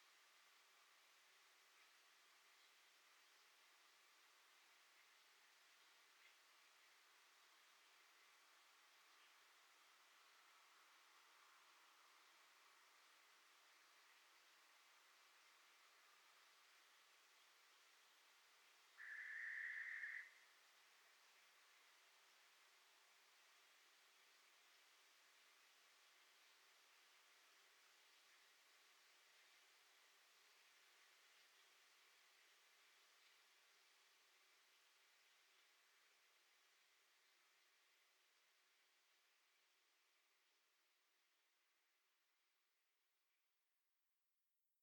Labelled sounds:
Western Barn Owl (Tyto alba)
- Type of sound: call